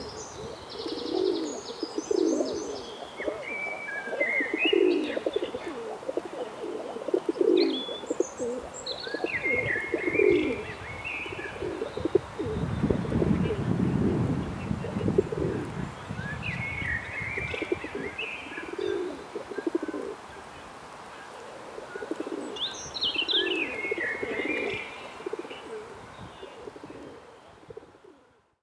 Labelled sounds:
Rock Dove (Columba livia)
- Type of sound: call